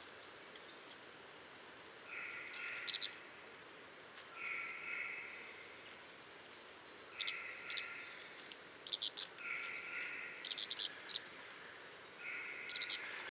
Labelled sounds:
White-browed Scrubwren (Sericornis frontalis)
- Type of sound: call